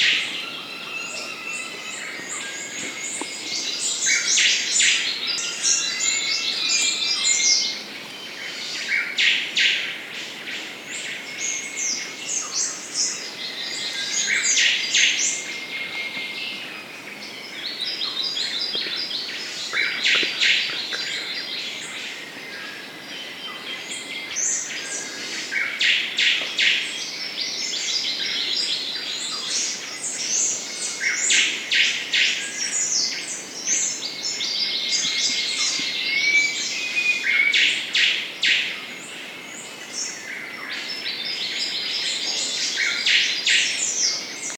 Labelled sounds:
Regent Whistler (Pachycephala schlegelii)
- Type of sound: call